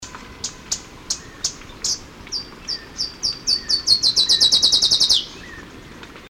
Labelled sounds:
Black-crested Warbler (Myiothlypis nigrocristata)
- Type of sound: song
- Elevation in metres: 2100
- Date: 1991-09-23